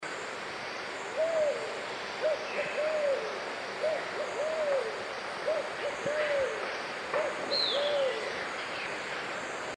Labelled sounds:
Pale-vented Pigeon (Patagioenas cayennensis)
- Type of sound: song
- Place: Igarapé do Limão, Ilha do Curuá, Arquipélago do Bailique, Macapá, Amapá, Brazil
- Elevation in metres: 30
- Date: 1996-11-14 7:16
- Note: DCB 121-18Ba